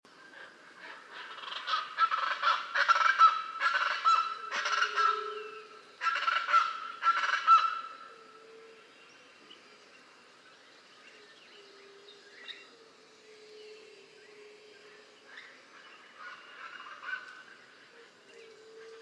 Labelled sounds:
Rufous-bellied Chachalaca (Ortalis wagleri)
- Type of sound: call, song
- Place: Arroyo La Aduana, Álamos, Sonora, Mexico
- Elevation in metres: 600
- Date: 2019-07-23 08:26
- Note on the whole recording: one of about five groups counter-singing around the arroyo; interval altered at 3:07